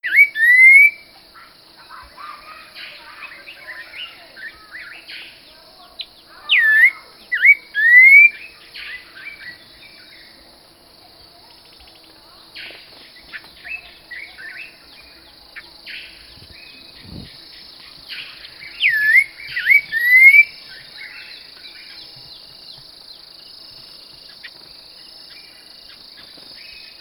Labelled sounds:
Tanzanian Illadopsis (Illadopsis distans)
- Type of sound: call, song
- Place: Pugu Hills Nature Forest, Tanzania
- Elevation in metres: 216
- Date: 2021-04-27 06:28